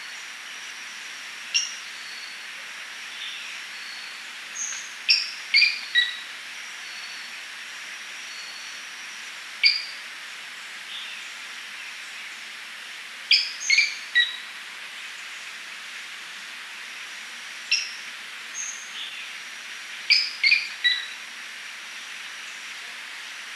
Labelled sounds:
White-bellied Tody-Tyrant (Hemitriccus griseipectus)